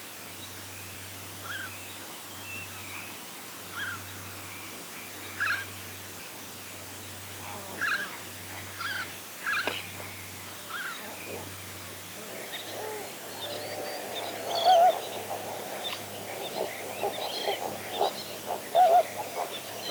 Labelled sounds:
Lesser Flamingo (Phoeniconaias minor)
- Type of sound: call
- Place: Saintes-Maries-de-la-Mer, Bouches-du-Rhône, Provence-Alpes-Côte d'Azur, France
- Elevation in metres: 0
- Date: 2017-08-15 07:00